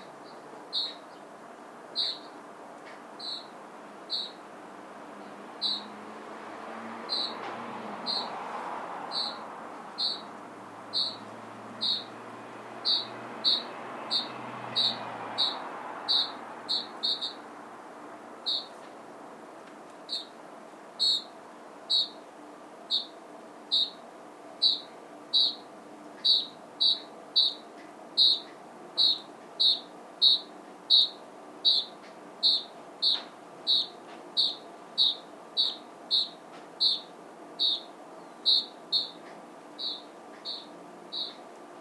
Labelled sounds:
Canyon Wren (Catherpes mexicanus)
- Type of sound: call